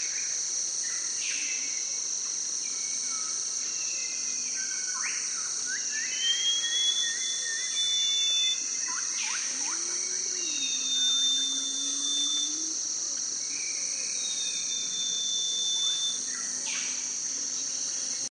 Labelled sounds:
Papuan Scrub Robin (Drymodes beccarii)
- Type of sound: song